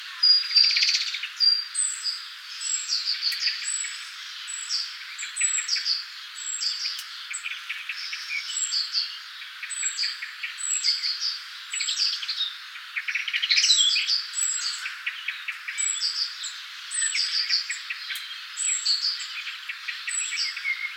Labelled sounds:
Eurasian Blue Tit (Cyanistes caeruleus)
- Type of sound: call
- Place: Augsburg, Vogelmauer 13, Germany
- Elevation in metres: 480
- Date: 2016-01-09 10:00
- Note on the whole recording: in city-habitat -- from my balcony ..to neighbors gardens -- sound was trapped